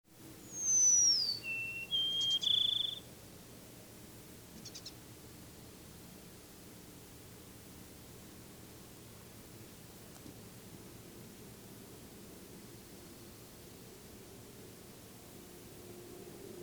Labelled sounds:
Golden-crowned Sparrow (Zonotrichia atricapilla)
- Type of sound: song
- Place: McBride Peak, Rocky Mountains, British Columbia, Canada
- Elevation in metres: 2100
- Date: 1992-07-09 12:00